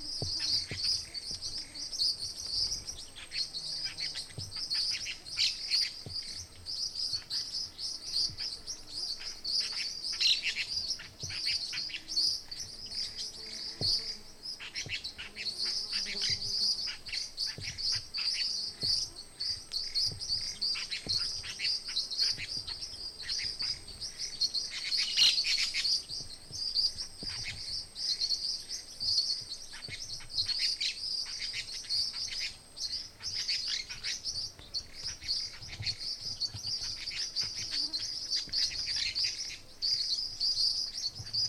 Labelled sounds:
Dusky-billed Parrotlet (Forpus modestus)